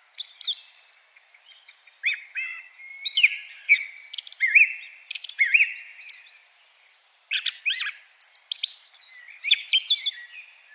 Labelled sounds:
Song Thrush (Turdus philomelos)